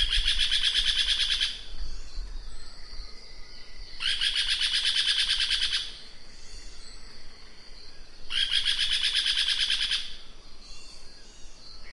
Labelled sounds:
Para Foliage-gleaner (Automolus paraensis)
- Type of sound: song